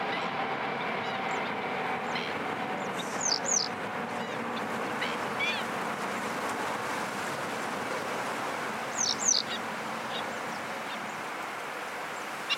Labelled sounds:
Western Yellow Wagtail (Motacilla flava)
- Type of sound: song
- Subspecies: cinereocapilla
- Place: Baix Llobregat (near El Prat de Llobregat), Barcelona, Cataluña, Spain
- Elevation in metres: 0
- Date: 2019-06-10 16:52
- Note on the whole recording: Song from a perched male 'Ashy-headed Wagtail' (cinereocapilla). High pass filter applied below 1.5kHz, but still issues with background traffic noise at times